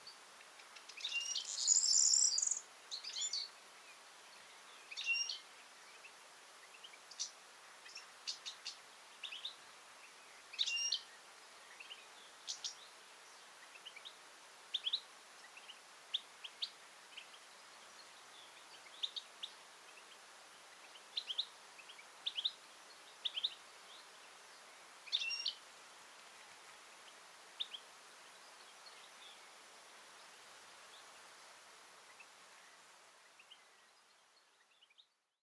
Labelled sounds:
European Goldfinch (Carduelis carduelis)